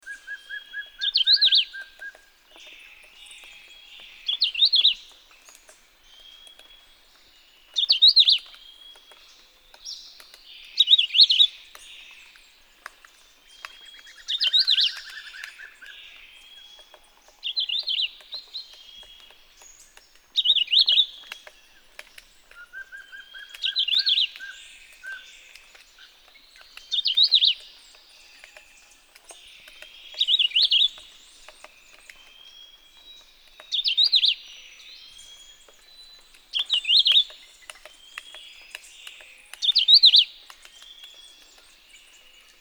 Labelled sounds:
Dusky-capped Greenlet (Pachysylvia hypoxantha)
- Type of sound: song
- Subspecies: fuscicapillus
- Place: Shaime cutoff road, Zamora-Chinchipe, Ecuador
- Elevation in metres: 940
- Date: 2011-08-14 07:20